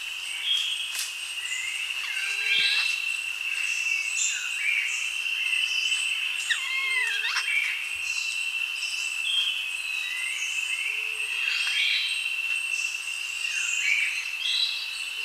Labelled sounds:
Strong-billed Woodcreeper (Xiphocolaptes promeropirhynchus)
- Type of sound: call